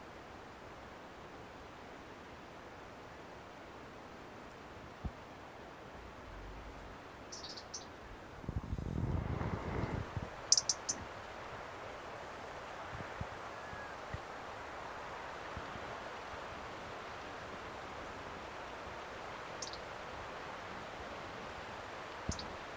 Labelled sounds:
European Robin (Erithacus rubecula)
- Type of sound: call